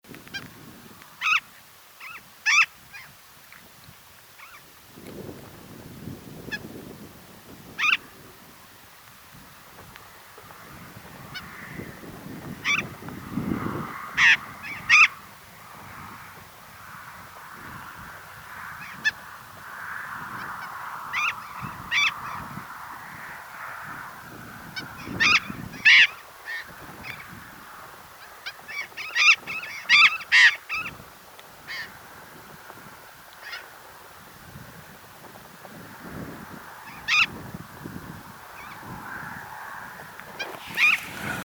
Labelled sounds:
Burrowing Parrot (Cyanoliseus patagonus)
- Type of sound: call
- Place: El Duraznillo, Sarmiento, Chubut, Argentina
- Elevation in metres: 280
- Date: 2018-02-10 12:00